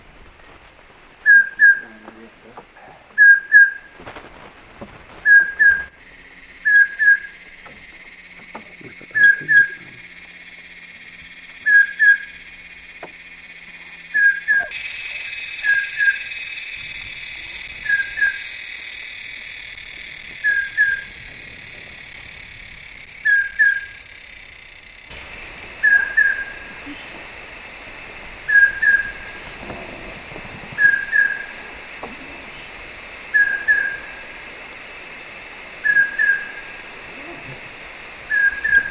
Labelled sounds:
Moustached Hawk-Cuckoo (Hierococcyx vagans)
- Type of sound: song
- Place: Lower Kinabatangan River, Sabah, Borneo, Malaysia
- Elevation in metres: 10
- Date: 2015-04-13 09:30